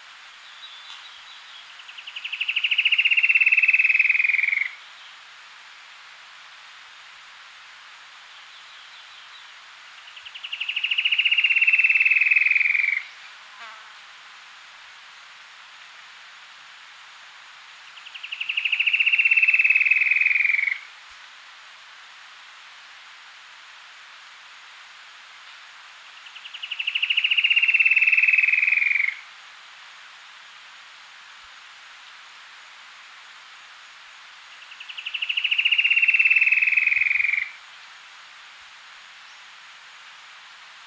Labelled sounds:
Leaden Antwren (Myrmotherula assimilis)
- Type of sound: song